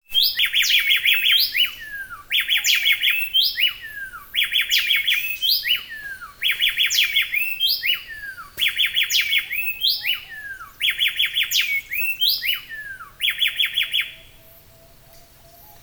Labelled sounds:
Coraya Wren (Pheugopedius coraya)
- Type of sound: song
- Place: Cosanga, Quijos, Napo, Ecuador
- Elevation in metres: 2100
- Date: 2023-09-19 08:12
- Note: Trimmed and normalized. Singing from deep within mixed bamboo foliage, at eye-level, roadside